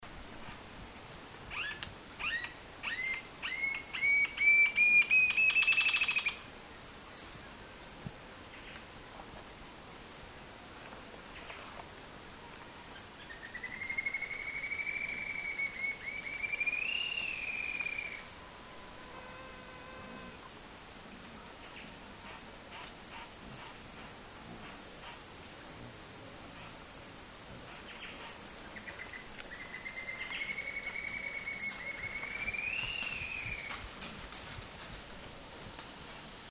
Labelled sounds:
White-chinned Jacamar (Galbula tombacea)
- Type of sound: call, song
- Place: Finca Las Delicias - Valparaíso, Caquetá, Colombia
- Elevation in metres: 240
- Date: 2021-04-03 08:30